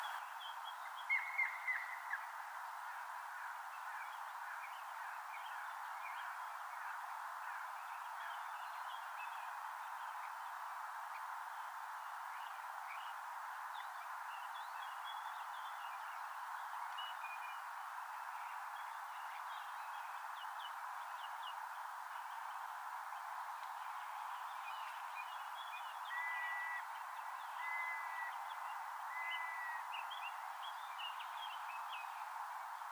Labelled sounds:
European Green Woodpecker (Picus viridis)
- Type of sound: call
- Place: Augsburg, Siebenbrunn, Siebenbrunner Wiese, Germany
- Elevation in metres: 500
- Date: 2016-07-07 07:00